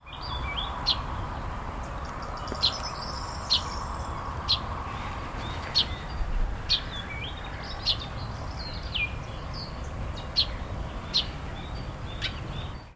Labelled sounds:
Eurasian Tree Sparrow (Passer montanus)
- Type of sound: call
- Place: Berlin, Berlin, Germany
- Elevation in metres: 70
- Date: 2008-04-30 00:00